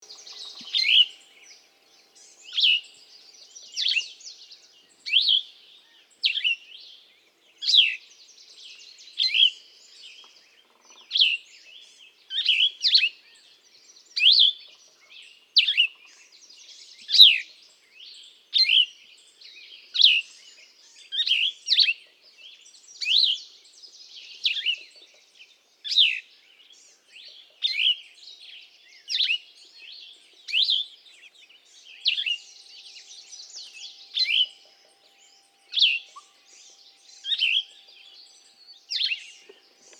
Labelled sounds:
Cassin's Vireo (Vireo cassinii)
- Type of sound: song
- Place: Garberville, Humboldt County, California, United States
- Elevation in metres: 160
- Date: 2014-05-17 06:30